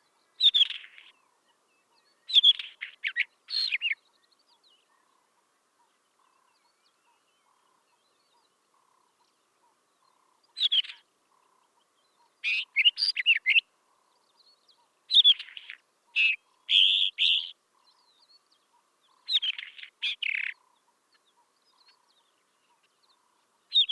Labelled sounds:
Capped Wheatear (Oenanthe pileata)
- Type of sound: song